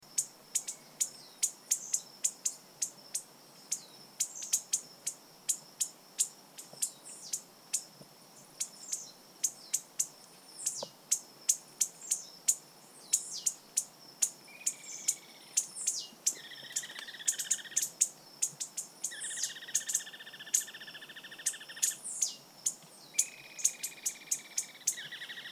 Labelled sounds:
Shrike-like Tanager (Neothraupis fasciata)
- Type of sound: call
- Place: Três Lagoas, Mato Grosso do Sul, Brazil
- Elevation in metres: 320
- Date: 2013-03-21 06:30
- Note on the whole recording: FNJV 29726 - Acervo Casa da Floresta